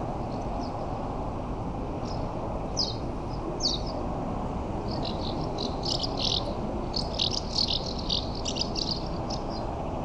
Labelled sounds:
Common House Martin (Delichon urbicum)
- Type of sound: call